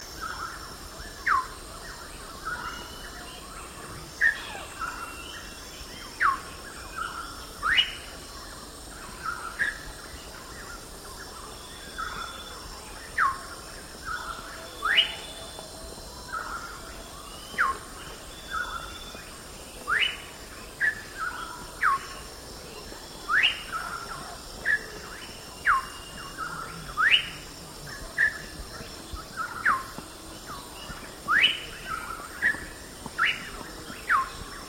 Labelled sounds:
Northern Variable Pitohui (Pitohui kirhocephalus)
- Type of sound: song
- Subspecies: meyeri
- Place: Waropen Atas, Papua, Indonesia
- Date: 2007-04-29 05:40